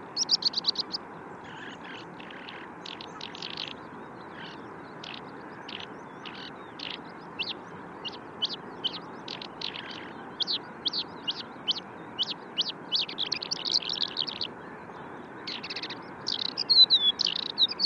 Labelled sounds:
Mediterranean Short-toed Lark (Alaudala rufescens)